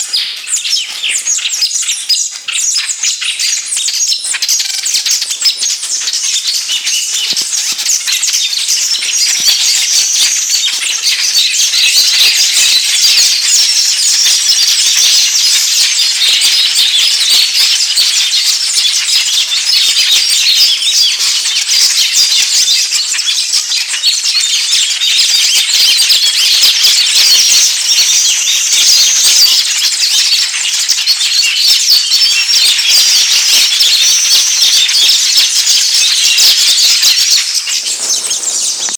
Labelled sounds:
Village Weaver (Ploceus cucullatus)
- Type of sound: call